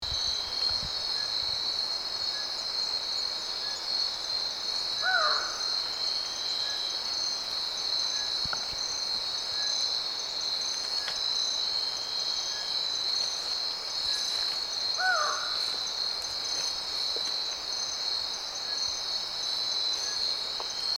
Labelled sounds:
Giant Scops Owl (Otus gurneyi)
- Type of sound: song
- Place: Mindanao; Zamboanga, Intake, Philippines
- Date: 2009-12-14
- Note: Previously published on AVoCet as AV8100. Certainty: 100%. ID determined by: not specifically indicated; recordist normally sees birds recorded and indicates if any question. GPS: estimate